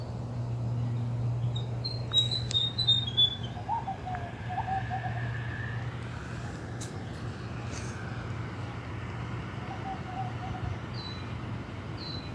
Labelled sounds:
Northern Fantail (Rhipidura rufiventris)
- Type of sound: song
- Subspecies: isura
- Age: adult
- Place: Charles Darwin University, Darwin Municipality, Northern Territory, Australia
- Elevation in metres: 10
- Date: 2021-04-29 07:49